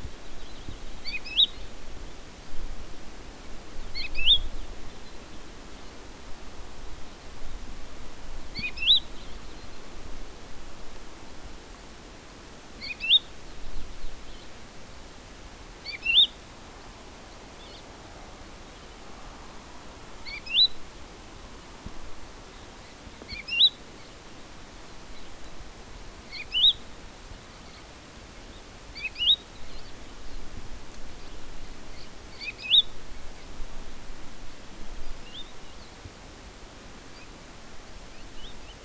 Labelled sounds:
Woodlark (Lullula arborea)